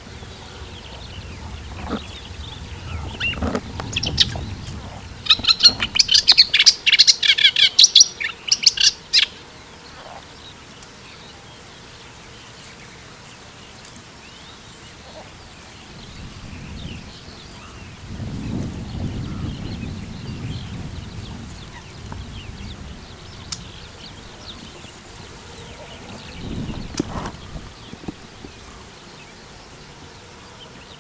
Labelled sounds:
Moustached Warbler (Acrocephalus melanopogon)